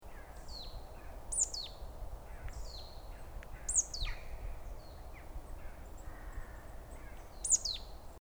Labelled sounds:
Marsh Tit (Poecile palustris)
- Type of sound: alarm call, call
- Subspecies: dresseri
- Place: East Northamptonshire District, Northamptonshire, England, United Kingdom
- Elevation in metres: 90
- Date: 2022-11-30 10:00
- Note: Series of calls of two types, one possibly an alarm call